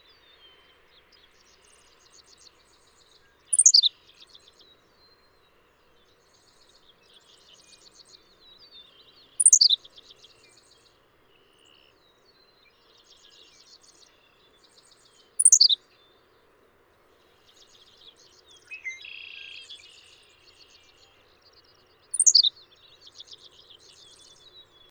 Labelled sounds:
Henslow's Sparrow (Centronyx henslowii)
- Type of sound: song